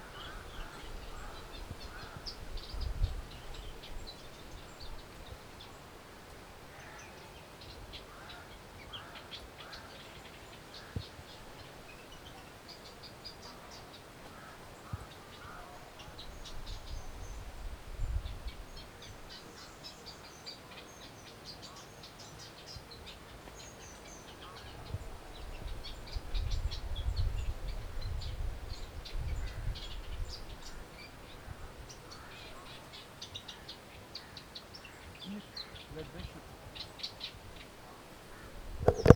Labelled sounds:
African Reed Warbler (Acrocephalus baeticatus)
- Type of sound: song